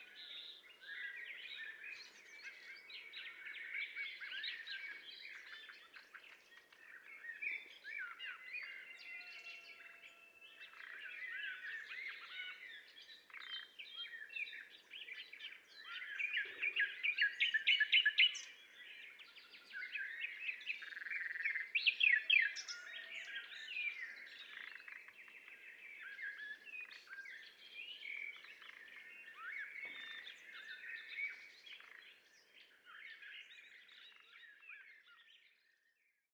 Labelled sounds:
Common Nightingale (Luscinia megarhynchos)
- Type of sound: song